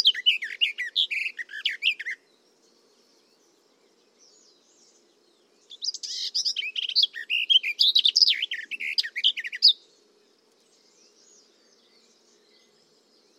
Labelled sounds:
Garden Warbler (Sylvia borin)